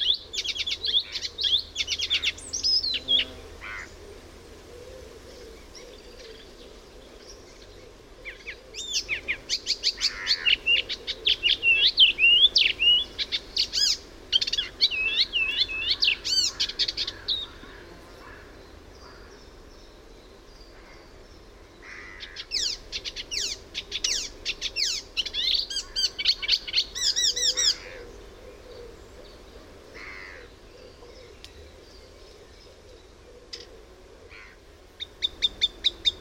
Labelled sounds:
Icterine Warbler (Hippolais icterina)
- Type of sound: song